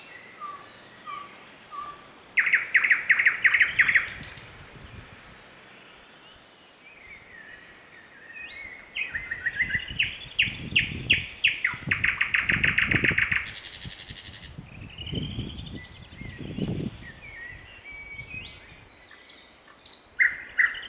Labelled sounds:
Thrush Nightingale (Luscinia luscinia)
- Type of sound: song